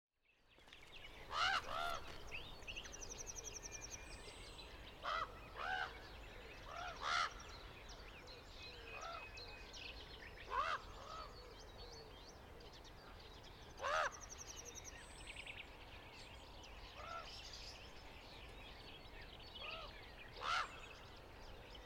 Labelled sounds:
Northern Raven (Corvus corax)
- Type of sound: call
- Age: adult, juvenile
- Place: Lübarser Wiesen, Berlin, Germany
- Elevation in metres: 40
- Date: 2023-05-28 07:10
- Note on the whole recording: family of 1 adult + 2-3 juveniles, which came down to drink and approached me curiously (1:49), being guarded by one parent in close-by tree (1:27), morning chorus of several species in the background; (filters used: fade-in, fade-out)